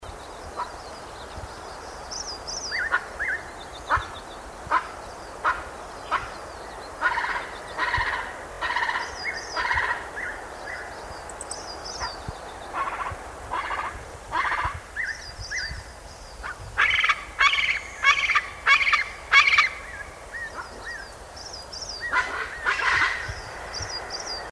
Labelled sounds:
White Eared Pheasant (Crossoptilon crossoptilon)
- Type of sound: song
- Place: Bei Zha Forest Reserve, Qinghai, China
- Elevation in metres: 3950
- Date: 2005-06-18